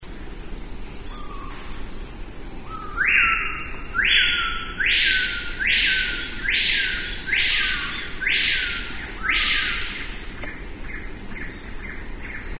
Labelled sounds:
Screaming Piha (Lipaugus vociferans)
- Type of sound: call
- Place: Floresta Nacional do Tapajós, km67, Brazil
- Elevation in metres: 150
- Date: 2000-11-26 08:42